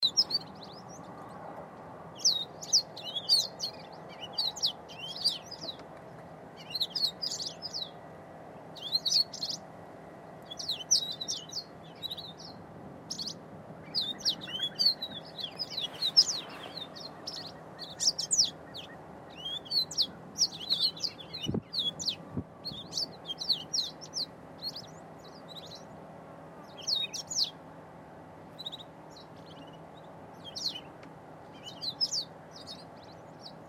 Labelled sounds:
Cape Canary (Serinus canicollis)
- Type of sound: call
- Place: Grahamstown, Western District, Eastern Cape, South Africa
- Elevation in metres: 480
- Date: 2018-07-30 09:30
- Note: A small flock seen calling from some roadside bushes near long grass in winter